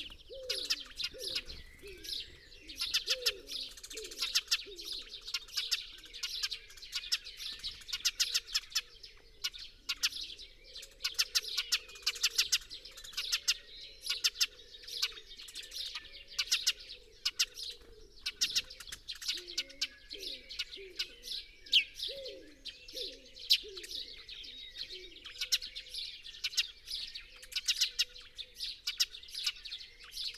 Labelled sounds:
Eurasian Tree Sparrow (Passer montanus)
- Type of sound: call